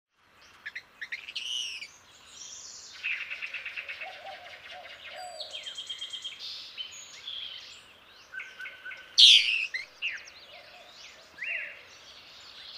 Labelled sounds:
Thick-billed Kingbird (Tyrannus crassirostris)
- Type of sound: call
- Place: Patagonia Roadside Rest Area, Patagonia, AZ, United States
- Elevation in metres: 1200
- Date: 2015-05-06 05:31
- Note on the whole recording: pair hidden in large tree